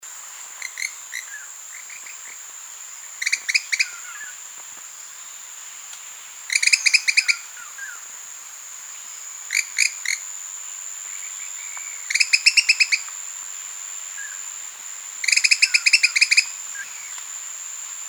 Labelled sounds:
Pale-eyed Pygmy Tyrant (Atalotriccus pilaris)
- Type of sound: call, song
- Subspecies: venezuelensis
- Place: Cata, Aragua, Venezuela
- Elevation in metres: 50
- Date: 2005-10-11 17:30
- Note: Call & song, with another indiv. in background